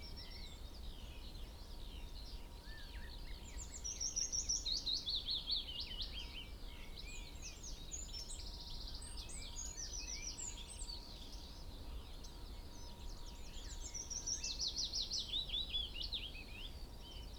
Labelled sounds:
Willow Warbler (Phylloscopus trochilus)
- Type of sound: song